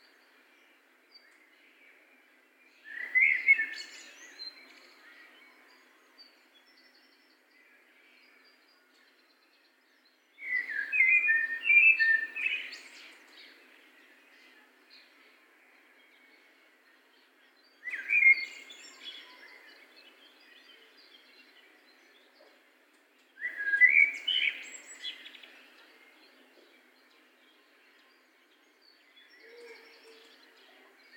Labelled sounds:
Common Blackbird (Turdus merula)
- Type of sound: song